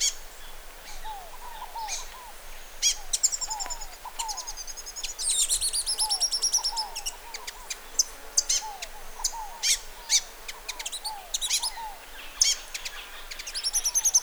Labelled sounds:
Guira Tanager (Hemithraupis guira)
- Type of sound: canto